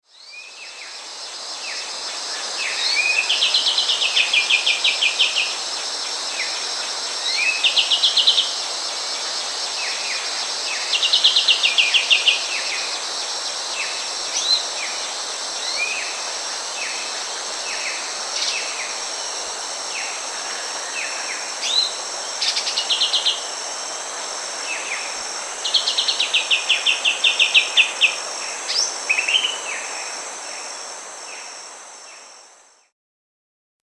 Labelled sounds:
Lesser Green Leafbird (Chloropsis cyanopogon)
- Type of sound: song
- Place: SAFE project, Sabah, Borneo, Malaysia
- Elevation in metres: 400